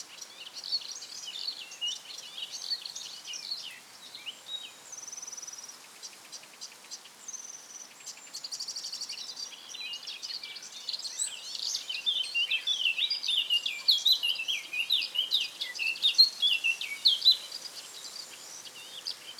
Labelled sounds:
Eurasian Blackcap (Sylvia atricapilla)
- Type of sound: song